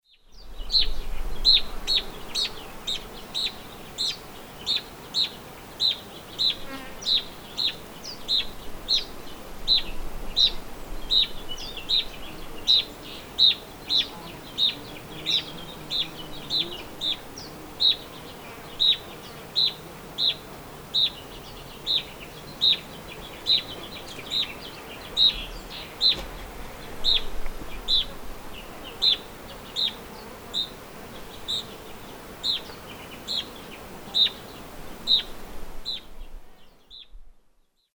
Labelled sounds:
Canyon Wren (Catherpes mexicanus)
- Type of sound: call
- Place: Montosa Canyon, Santa Rita Mtns, Santa Cruz County, Arizona, United States
- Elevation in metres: 1300
- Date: 2020-05-29 11:49
- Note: I was observing an adult (presumed to be the male) with a group of fledglings. I believe this recording is of one of the juveniles. The calls are weaker and less sharply modulated